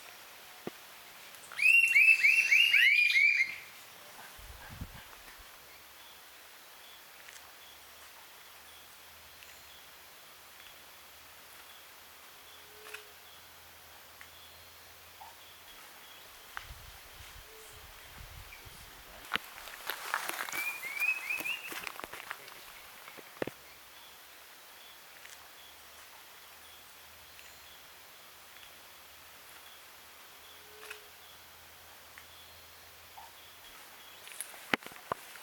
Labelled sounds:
Red-billed Scythebill (Campylorhamphus trochilirostris)
- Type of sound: call